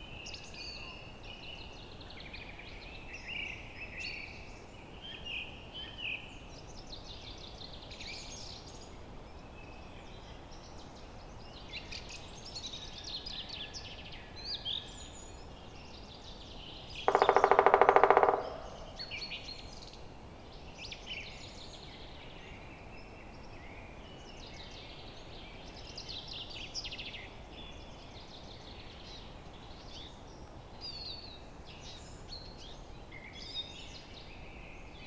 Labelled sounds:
Eurasian Three-toed Woodpecker (Picoides tridactylus)
- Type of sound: drumming